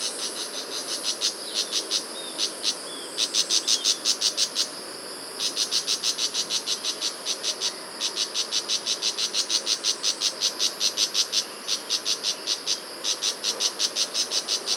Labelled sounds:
Brown Shrike (Lanius cristatus)
- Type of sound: call
- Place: Jiji Township, Taiwan
- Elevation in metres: 240
- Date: 2020-09-18 08:00